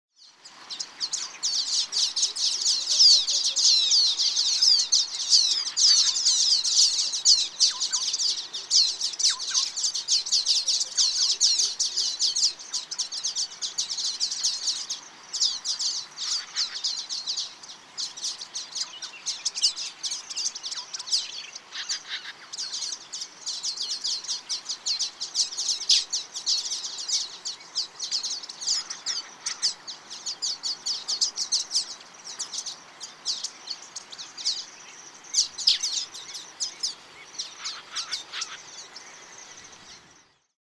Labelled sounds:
Black-rumped Waxbill (Estrilda troglodytes)
- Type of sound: call
- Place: Kombo South, West Coast Region, Gambia
- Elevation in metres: 10
- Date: 2018-06-27 07:30